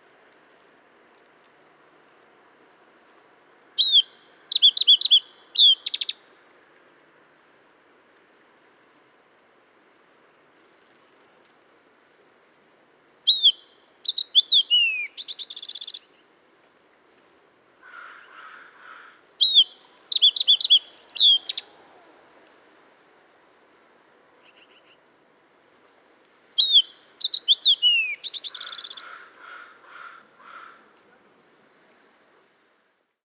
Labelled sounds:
Sooty Fox Sparrow (Passerella unalaschcensis)
- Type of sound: song